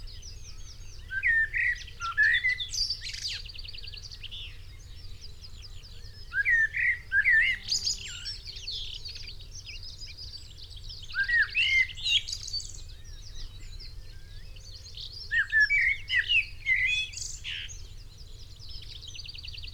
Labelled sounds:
Common Blackbird (Turdus merula)